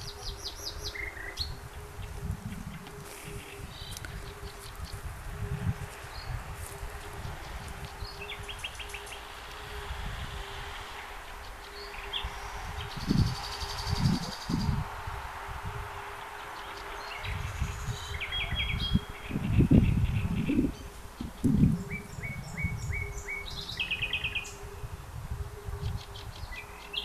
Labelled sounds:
Common Nightingale (Luscinia megarhynchos)
- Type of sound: song